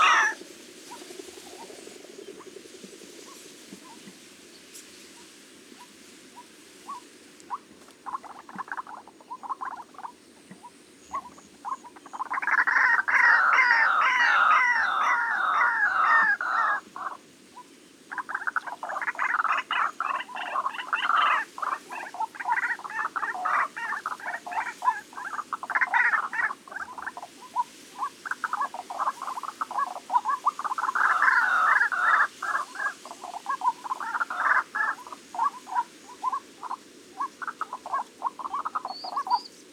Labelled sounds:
White-breasted Waterhen (Amaurornis phoenicurus)
- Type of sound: duet